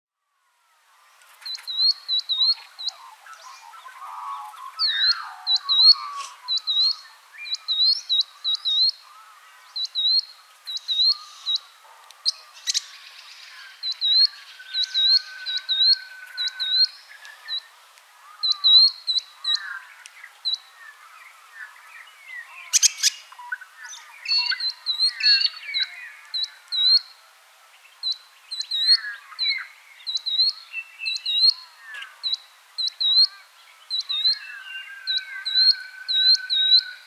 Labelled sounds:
Welcome Swallow (Hirundo neoxena)
- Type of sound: call
- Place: Paroo Darling National Park, New South Wales, Australia
- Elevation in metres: 120
- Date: 2021-10-02 08:30